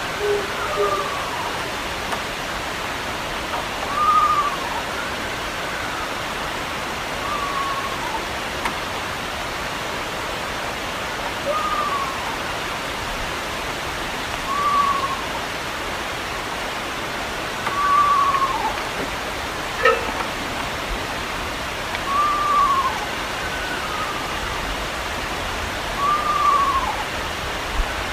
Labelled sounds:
Eastern Screech Owl (Megascops asio)
- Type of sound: song